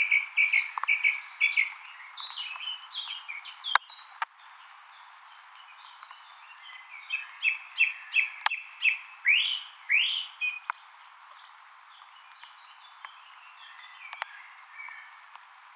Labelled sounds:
Song Thrush (Turdus philomelos)
- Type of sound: song